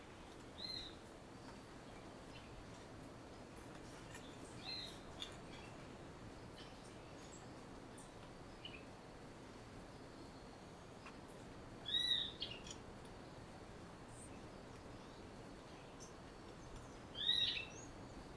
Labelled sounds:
Cliff Flycatcher (Hirundinea ferruginea)
- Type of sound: call
- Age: adult
- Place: São Sebastião, Praia da Juréia São Paulo-SP Brasil, Brazil
- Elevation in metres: 10
- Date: 2022-09-26 7:18
- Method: in the hand